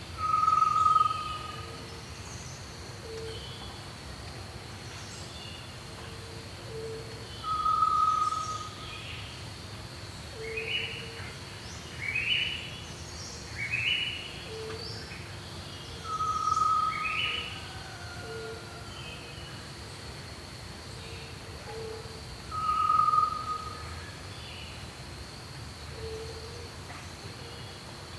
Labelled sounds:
Grey Tinamou (Tinamus tao)
- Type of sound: advertising song of female